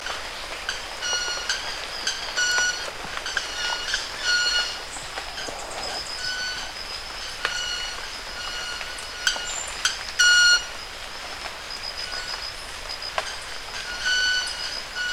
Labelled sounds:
Club-winged Manakin (Machaeropterus deliciosus)